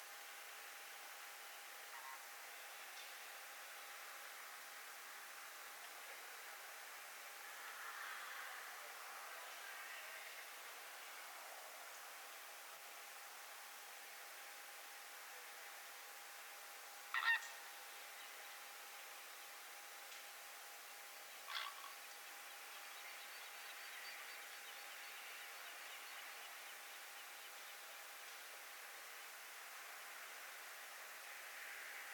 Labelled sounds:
Greater Flamingo (Phoenicopterus roseus)
- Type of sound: nocturnal flight call
- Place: Plaça Vila VNG - Catalunya, Spain
- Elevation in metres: 20
- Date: 2022-03-20 02:30